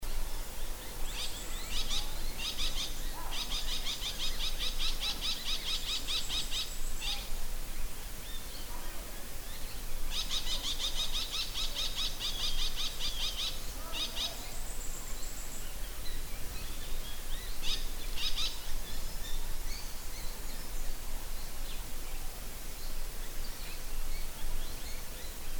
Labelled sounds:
Blue-winged Parakeet (Psittacula columboides)
- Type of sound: song
- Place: Molem National Park, Goa, India
- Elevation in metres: 100
- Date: 2015-03-08 11:00
- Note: Calling from a high tree on a clear day in Backwoods Camp. The nesting hole with the female was nearby on the same tree